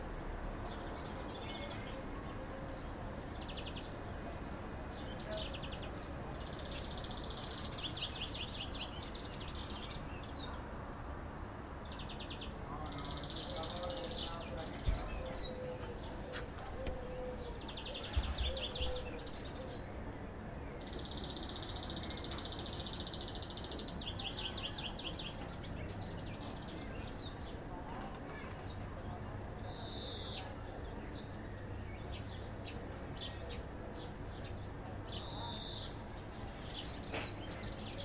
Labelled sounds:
European Greenfinch (Chloris chloris)
- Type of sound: song
- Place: Tarragonès (near Cambrils), Tarragona, Catalunya, Spain
- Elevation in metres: 30
- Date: 2020-05-20 09:30
- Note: three of them; one of them leading the way whilst the other two were following the first one